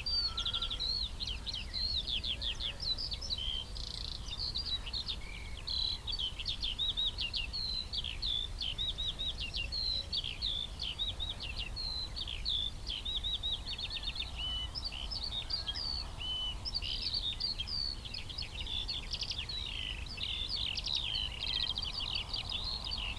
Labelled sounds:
Eurasian Skylark (Alauda arvensis)
- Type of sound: song